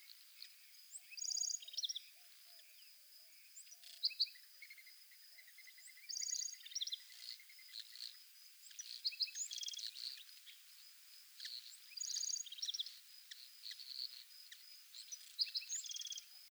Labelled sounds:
Black-throated Sparrow (Amphispiza bilineata)
- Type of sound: song